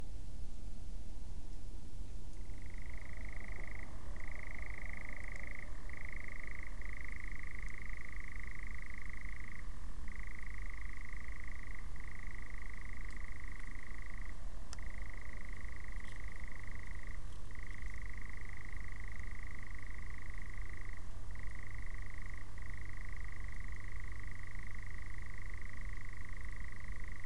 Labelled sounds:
European Nightjar (Caprimulgus europaeus)
- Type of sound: song
- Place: Bishops Wood, near Chipnall, Shropshire/Staffordshire, England, United Kingdom
- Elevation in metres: 140
- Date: 2020-05-21 03:00
- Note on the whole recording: Same individual as previous recording